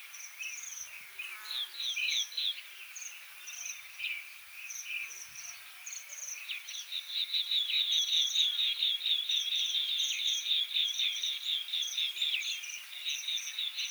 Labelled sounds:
African Green Bee-eater (Merops viridissimus)
- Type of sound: call